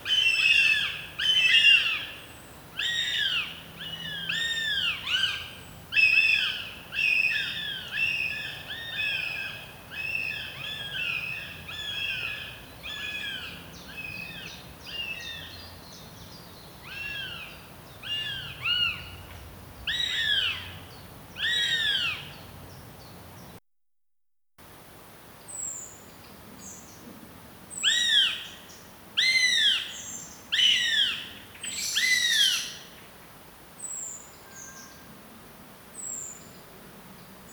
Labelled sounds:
Northern Goshawk (Accipiter gentilis)
- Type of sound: call
- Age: juvenile
- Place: Brandenburg (near Glienicke/Nordbahn), Brandenburg, Germany
- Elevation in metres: 60
- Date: 2017-07-17 20:00
- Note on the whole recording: Two juveniles in canopy